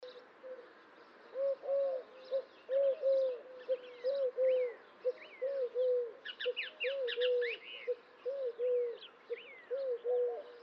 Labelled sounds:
Eurasian Collared Dove (Streptopelia decaocto)
- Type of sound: call, song
- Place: Rodeo, Hidalgo County, New Mexico, United States
- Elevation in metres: 1200
- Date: 2015-05-30 07:55
- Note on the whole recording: 3rd recording of these birds